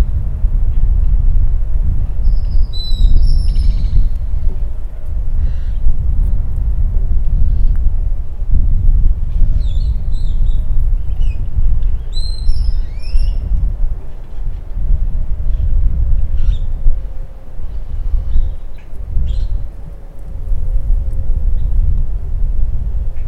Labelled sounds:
Great-tailed Grackle (Quiscalus mexicanus)